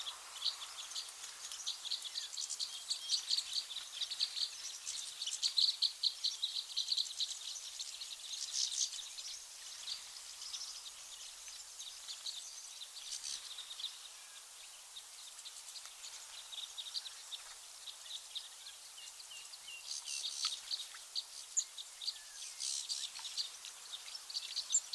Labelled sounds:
Red Crossbill (Loxia curvirostra)